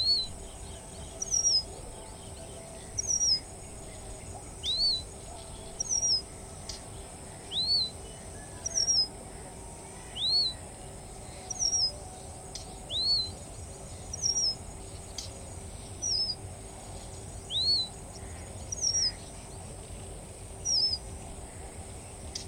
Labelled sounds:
Red Avadavat (Amandava amandava)
- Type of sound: call